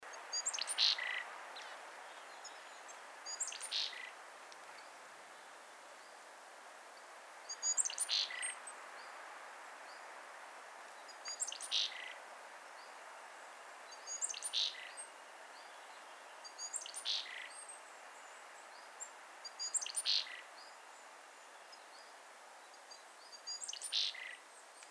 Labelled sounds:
Willow Tit (Poecile montanus)
- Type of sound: song
- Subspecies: baicalensis
- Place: Erdene, Ulaanbaatar (approx location), Mongolia
- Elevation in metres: 2000
- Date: 2019-05-20 09:18